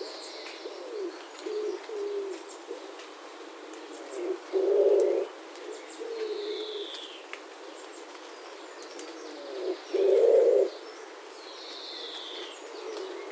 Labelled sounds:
Common Wood Pigeon (Columba palumbus)
- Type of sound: song